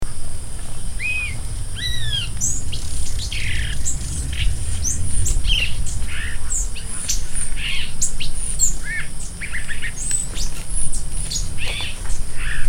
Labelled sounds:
Violaceous Euphonia (Euphonia violacea)
- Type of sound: song
- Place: Reserva Ecológica de Guapi Açu (REGUA), RJ, Brazil
- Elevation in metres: 30
- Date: 2014-08-18 09:40
- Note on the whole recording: Extended cut of natural song with mimicry (Boat-billed Flycatcher can be heard). Bird along Yellow Trail on south bank of wetland pond, about 3m overhead in trees lining berm in open secondary forest. Signal amplified several dB